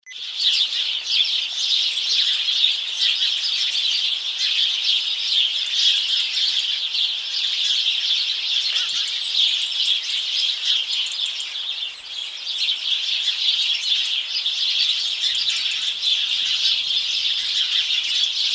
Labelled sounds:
House Sparrow (Passer domesticus)
- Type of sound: call
- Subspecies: domesticus
- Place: Dol, Hvar, Croatia
- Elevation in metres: 50
- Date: 2010-10-26 08:00